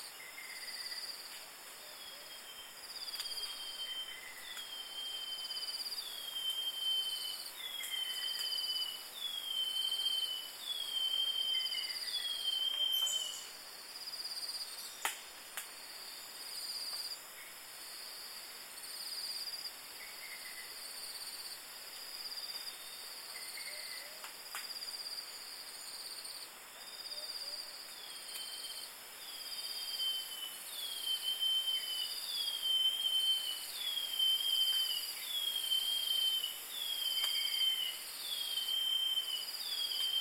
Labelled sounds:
Brown-headed Greenlet (Hylophilus brunneiceps)
- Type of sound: song
- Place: Alto Japurá, margem esquerda., Brazil
- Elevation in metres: 120
- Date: 2014-09-15 07:30